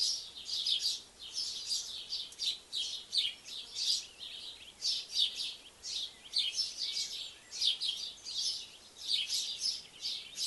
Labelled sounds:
House Sparrow (Passer domesticus)